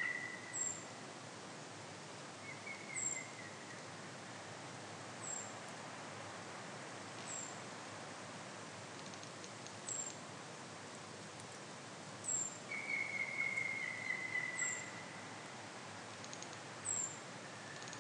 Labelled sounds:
Grey-headed Woodpecker (Picus canus)
- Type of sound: song